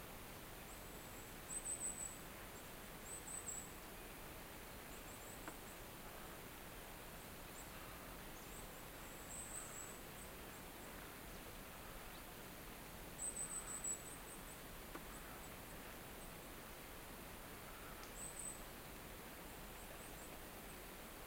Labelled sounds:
Goldcrest (Regulus regulus)
- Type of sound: call
- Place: Dubrava, Brescki rajon, Brest Region, Belarus
- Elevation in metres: 160
- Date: 2021-09-27 08:05
- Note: Another unknown tit for me